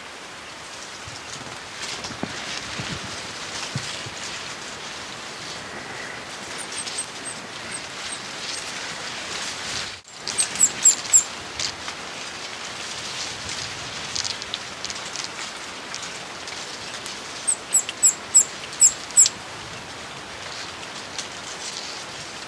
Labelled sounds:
Masked Mountain Tanager (Tephrophilus wetmorei)
- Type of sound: call